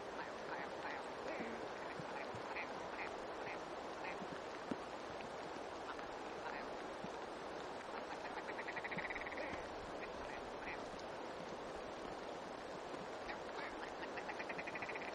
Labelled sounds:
Willow Ptarmigan (Lagopus lagopus)
- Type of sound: call